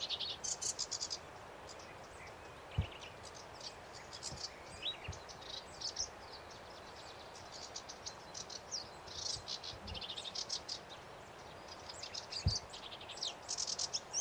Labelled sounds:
Sedge Warbler (Acrocephalus schoenobaenus)
- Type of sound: song